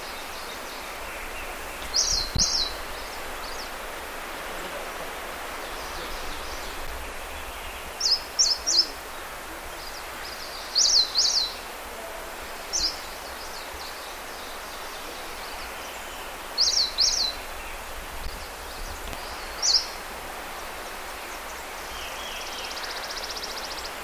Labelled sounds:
Hume's Leaf Warbler (Phylloscopus humei)